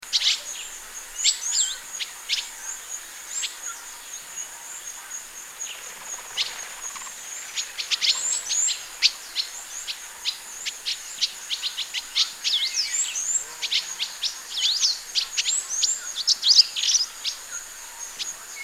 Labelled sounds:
Wire-tailed Swallow (Hirundo smithii)
- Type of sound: call, flight call
- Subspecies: smithii
- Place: Mvuu, Liwonde, Malawi
- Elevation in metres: 480
- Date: 2015-12-06 17:46